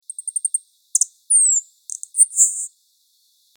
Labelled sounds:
LeConte's Sparrow (Ammospiza leconteii)
- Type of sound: flight song
- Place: Arrowwood NWR, Stutsman Co., North Dakota, United States
- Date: 2007-06-14 15:45